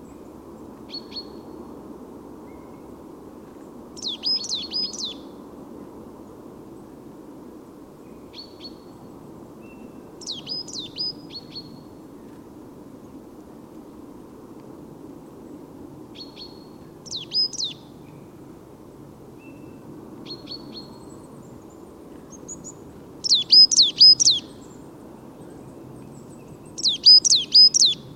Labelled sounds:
Coal Tit (Periparus ater)
- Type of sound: song